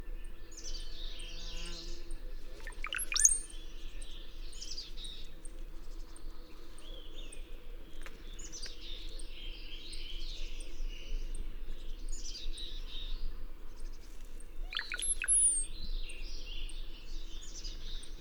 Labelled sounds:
Brown-headed Cowbird (Molothrus ater)
- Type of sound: song
- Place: Antelope Valley, Sierra County, California, United States
- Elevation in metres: 1500
- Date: 2012-06-21 07:25
- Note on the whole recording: Natural song. All recordings from 21 Jun 2012 were made with a 26" Teilinga parabolic mic on loan from the ML (my first time using such a mic). Habitat is semi-arid montane woodland